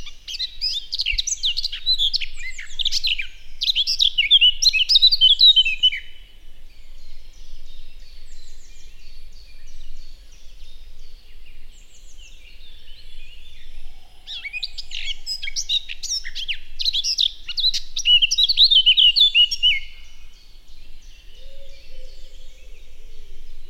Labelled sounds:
Eurasian Blackcap (Sylvia atricapilla)
- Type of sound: song